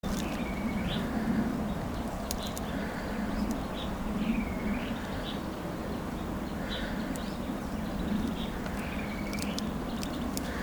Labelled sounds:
Abbott's Babbler (Malacocincla abbotti)
- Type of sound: alarm call
- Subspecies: williamsoni
- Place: Krông Bông, Đắk Lắk, Vietnam
- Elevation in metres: 650
- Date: 2015-12-29 08:30